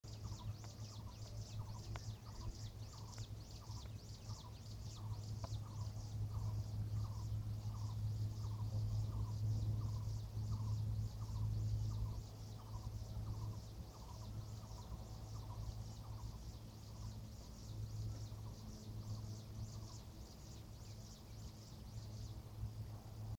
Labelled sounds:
Himalayan Prinia (Prinia crinigera)
- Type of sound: song
- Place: Shanti Stupa, Pokhara, Nepal
- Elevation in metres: 1200
- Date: 2017-04-10 07:48